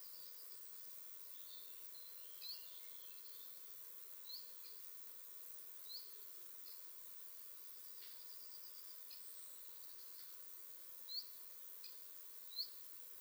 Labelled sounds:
Common Chiffchaff (Phylloscopus collybita)